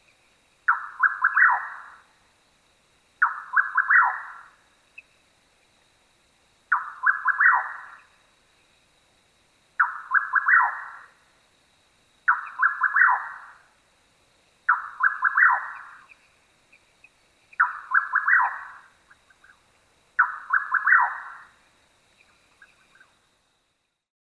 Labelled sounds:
Rufous Nightjar (Antrostomus rufus)
- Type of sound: Song